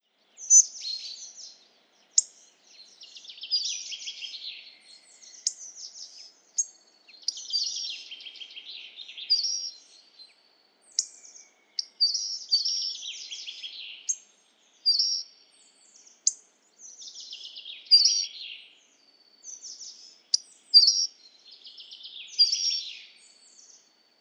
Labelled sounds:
Hawfinch (Coccothraustes coccothraustes)
- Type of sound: song
- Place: Baggböle, Umeå, Västerbottens län, Sweden
- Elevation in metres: 10
- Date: 2022-04-04 07:00